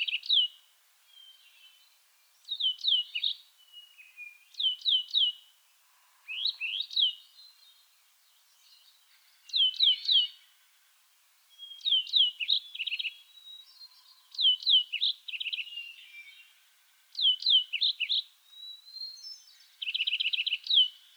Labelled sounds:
Olive Warbler (Peucedramus taeniatus)
- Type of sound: dawn song